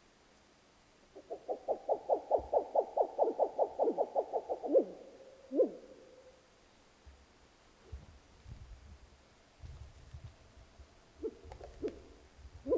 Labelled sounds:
Mottled Owl (Strix virgata)